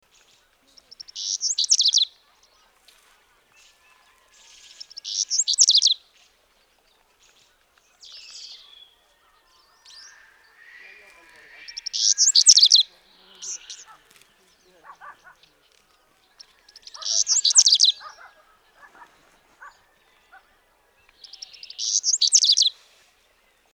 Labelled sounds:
Cinnamon-breasted Bunting (Emberiza tahapisi)
- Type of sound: song
- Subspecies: septemstriata
- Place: Jemma Valley, Ethiopia
- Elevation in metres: 1500
- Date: 2014-12-20 06:50
- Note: natural vocalization; song from a bird perched in a small bush in a scrubby margin to a small agricultural field at the base of a rocky cliff